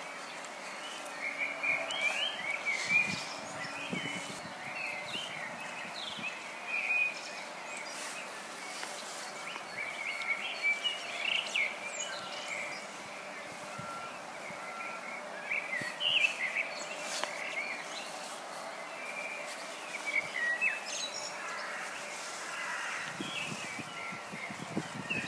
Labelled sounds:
Common Blackbird (Turdus merula)
- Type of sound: song